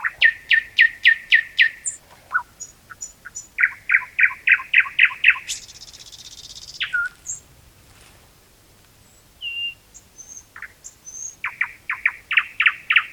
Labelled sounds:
Thrush Nightingale (Luscinia luscinia)
- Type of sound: song